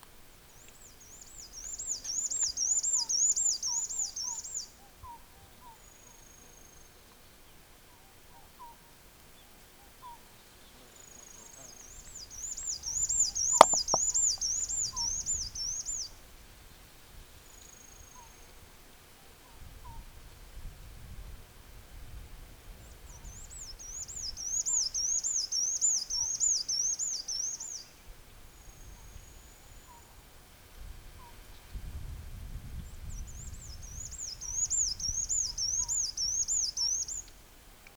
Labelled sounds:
Indochinese Bush Lark (Mirafra erythrocephala)
- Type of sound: song